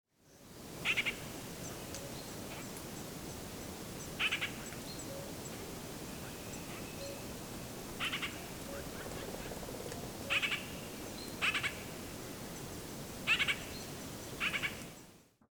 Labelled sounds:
White-winged Grosbeak (Mycerobas carnipes)
- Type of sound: call
- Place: Khakestar, Razavi Khorasan Province, Iran
- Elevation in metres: 2000
- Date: 2022-05-02 15:15